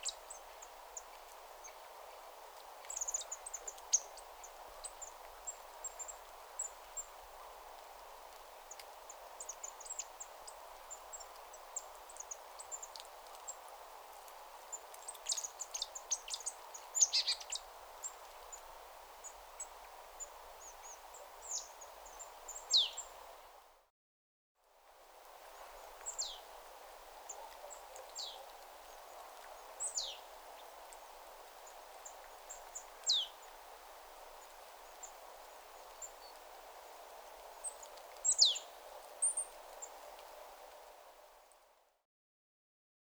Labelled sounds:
Marsh Tit (Poecile palustris)
- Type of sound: call